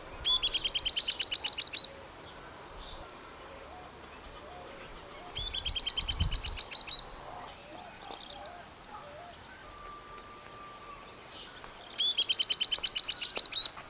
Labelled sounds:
Southern Beardless Tyrannulet (Camptostoma obsoletum)
- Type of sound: song
- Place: Lajeado, Lajeado, Rio Grande do Sul, Brazil
- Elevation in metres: 60
- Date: 2014-08-24 10:30